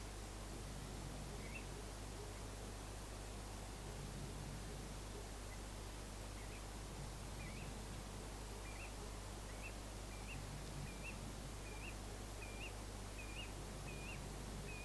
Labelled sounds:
Common Ringed Plover (Charadrius hiaticula)
- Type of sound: nocturnal flight call
- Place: Põlde (near Kaasiku), Saue Parish, Harju maakond, Estonia
- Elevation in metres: 40
- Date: 2020-08-28 01:00